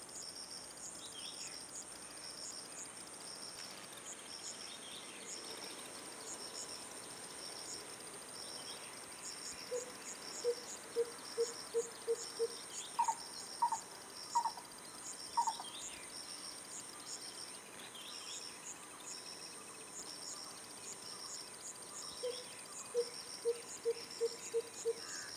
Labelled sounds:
Lesser Coucal (Centropus bengalensis)
- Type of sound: call